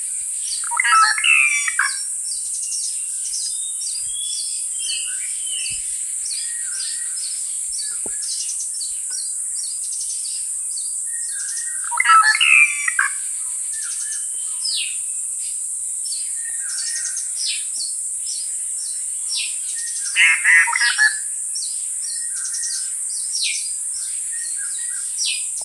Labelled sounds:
Grey Treepie (Dendrocitta formosae)
- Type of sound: song